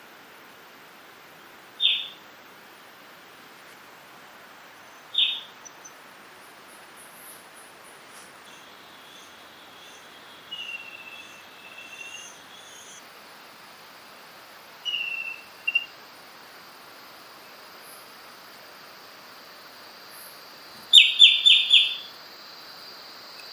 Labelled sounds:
Rufous-capped Antthrush (Formicarius colma)
- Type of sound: call, song
- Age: adult
- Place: Joinville, Santa Catarina, Brazil
- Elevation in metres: 180
- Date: 2020-02-14 13:28